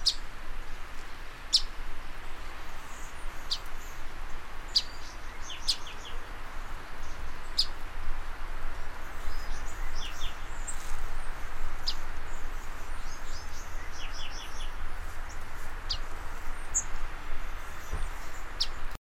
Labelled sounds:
American Yellow Warbler (Setophaga aestiva)
- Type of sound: call